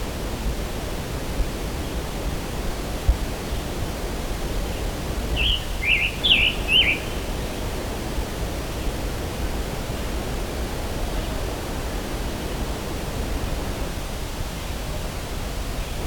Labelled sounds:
Scarlet Tanager (Piranga olivacea)
- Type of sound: song